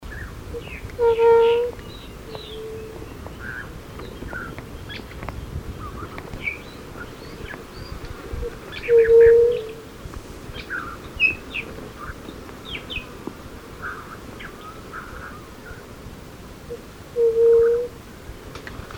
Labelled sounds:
White-tipped Dove (Leptotila verreauxi)
- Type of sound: song
- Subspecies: decolor
- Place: Guayas: Río Salanguillo, Ecuador
- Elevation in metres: 100
- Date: 1992-07-19 14:30